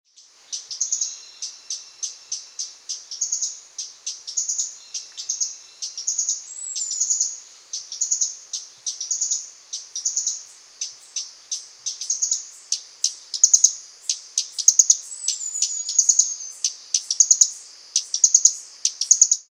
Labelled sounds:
Fire-breasted Flowerpecker (Dicaeum ignipectus)
- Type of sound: call, song
- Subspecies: cambodianum
- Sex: male
- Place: Hin Tung, Amphoe Pak Chong, Chang Wat Nakhon Ratchasima, Thailand
- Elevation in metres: 700
- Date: 2016-02-10 14:30